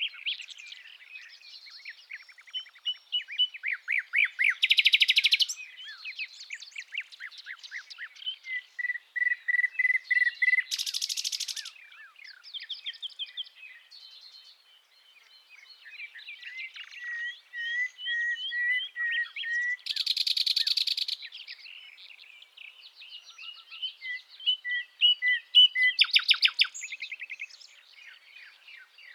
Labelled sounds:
Common Nightingale (Luscinia megarhynchos)
- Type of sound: song